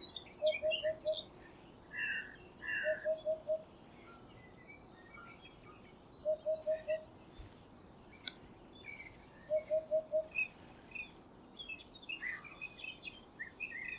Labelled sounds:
Eurasian Hoopoe (Upupa epops)
- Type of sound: song